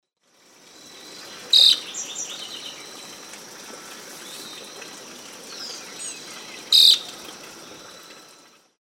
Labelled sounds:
Mottle-backed Elaenia (Elaenia gigas)
- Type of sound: song
- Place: Palanda Valladolid Road, Zamora Chinchipe, Ecuador
- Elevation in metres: 1400
- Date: 2016-02-22 09:00